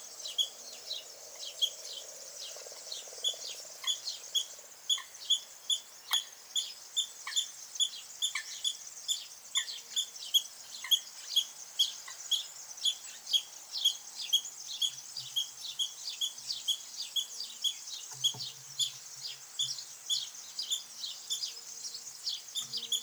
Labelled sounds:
Water Rail (Rallus aquaticus)
- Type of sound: call